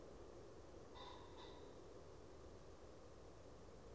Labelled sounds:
Common Pheasant (Phasianus colchicus)
- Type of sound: call
- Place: Ireland, Cork, County Cork
- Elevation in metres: 260
- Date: 2020-06-09 02:00